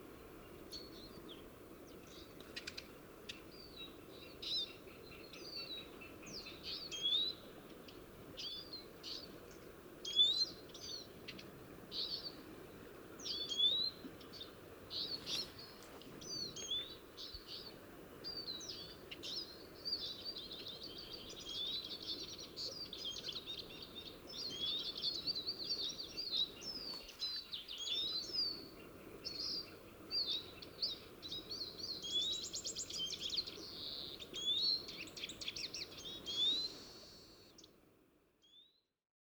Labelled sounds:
Eurasian Siskin (Spinus spinus)